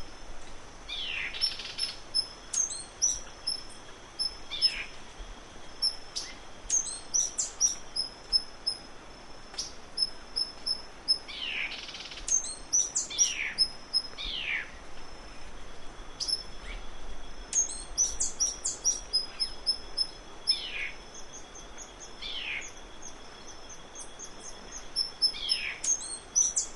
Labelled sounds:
Golden-tailed Sapphire (Chrysuronia oenone)
- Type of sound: song